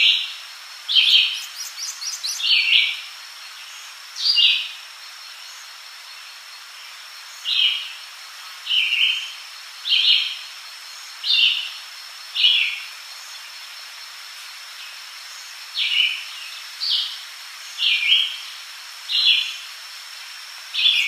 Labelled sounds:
Prothonotary Warbler (Protonotaria citrea)
- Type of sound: alarm call, call, song
- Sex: male
- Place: Larry Mattonen Memorial Nature Trail, Lake Jacomo, Jackson County, Missouri, United States
- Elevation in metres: 260
- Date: 2016-07-03 16:00
- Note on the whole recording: Agitated male sings a few times in area of nest, gives alarm calls at end of recording. Was observed carrying food to cavity in small dead tree in forest uphill from edge of lake. Not sure if begging sounds heard in the recording are from the Prothonotary Warbler nestlings or from another species. Processed with amplification, low and high pass filters in Audacity. Same bird as recording XC345566